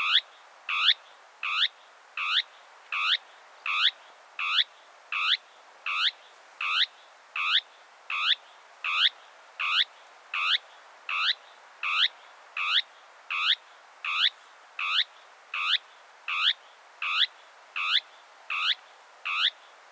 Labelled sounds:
Dusky Tapaculo (Scytalopus fuscus)
- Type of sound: song